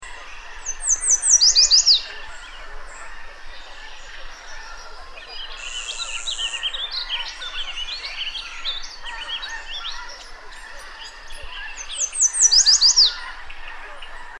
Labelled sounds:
American Yellow Warbler (Setophaga aestiva)
- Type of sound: km south of Fishing Lake, SK ? song
- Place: Canada
- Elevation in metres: 3
- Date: 2013-05-18 06:55